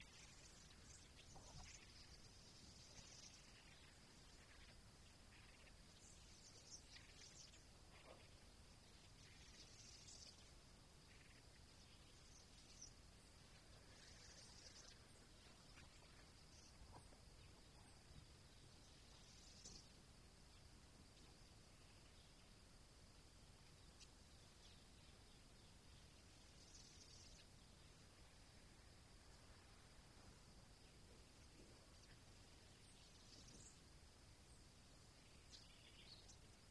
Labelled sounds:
Blue-and-white Swallow (Pygochelidon cyanoleuca)
- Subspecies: cyanoleuca
- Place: Ecuador Mindo, Pichincha, Ecuador
- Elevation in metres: 1200
- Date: 2012-04-04